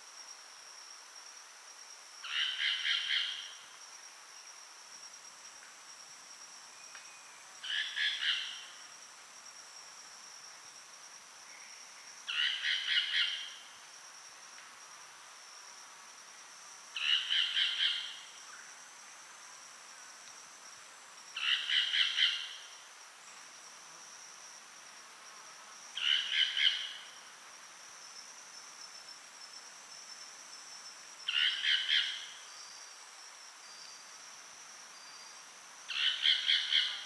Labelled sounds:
Pernambuco Foliage-gleaner (Automolus lammi)
- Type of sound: song